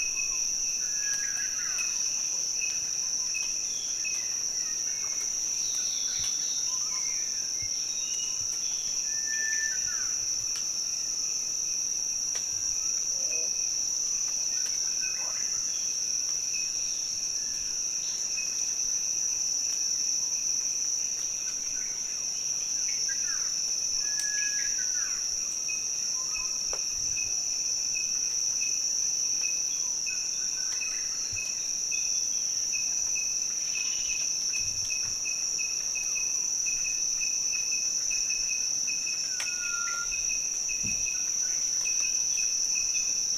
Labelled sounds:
Brown Illadopsis (Illadopsis fulvescens)
- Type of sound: call, song
- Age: adult
- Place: Djomo, Bayanga, Sangha-Mbare, Central African Republic
- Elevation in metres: 380
- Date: 2021-02-04 06:30